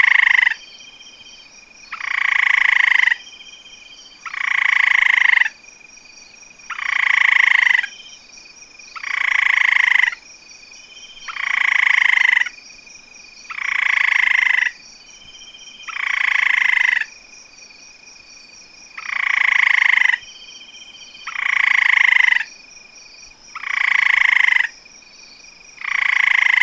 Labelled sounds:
Stiles's Tapaculo (Scytalopus stilesi)
- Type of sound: song